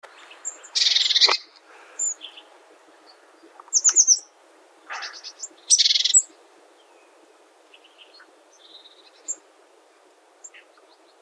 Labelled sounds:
Eurasian Blue Tit (Cyanistes caeruleus)
- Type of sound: call
- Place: East of AWO-Wohnheim, Haunstetten Ost - & here Augsburger Stadtwald, Germany
- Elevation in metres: 500
- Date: 2018-01-11 10:30